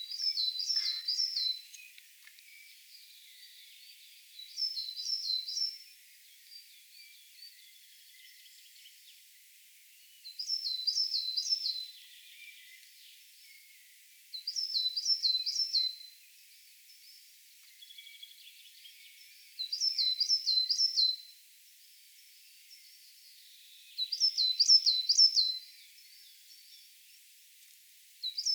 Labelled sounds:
Coal Tit (Periparus ater)
- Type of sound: song
- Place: Gmina Łabowa (near Krynica), nowosądecki, Małopolskie, Poland
- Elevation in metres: 900
- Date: 2021-06-16 13:30